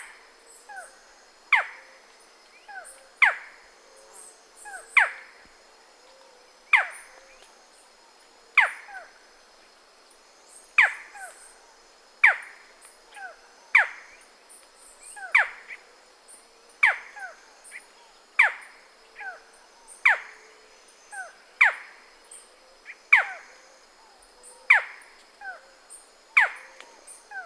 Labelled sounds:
Barred Forest Falcon (Micrastur ruficollis)
- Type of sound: chamado